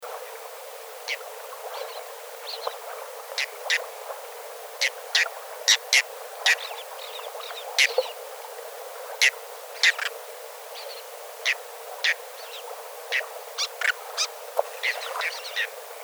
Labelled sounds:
Whiskered Tern (Chlidonias hybrida)
- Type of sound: flight call
- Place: Inner Mongolia, nr Tumuji Town, China
- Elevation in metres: 130
- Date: 2012-07-09 05:15
- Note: [I think there are a few calls of Little Tern in flight near the end]